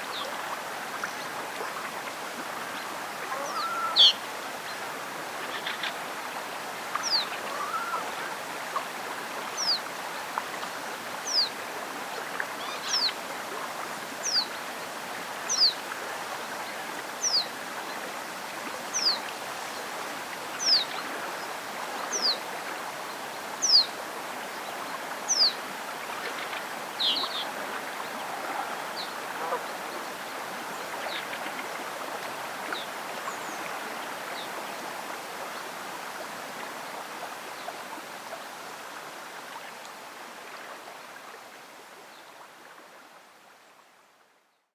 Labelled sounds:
Common Reed Bunting (Emberiza schoeniclus)
- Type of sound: call